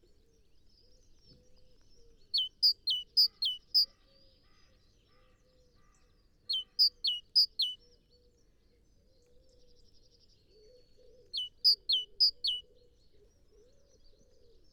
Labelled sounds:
Great Tit (Parus major)
- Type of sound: song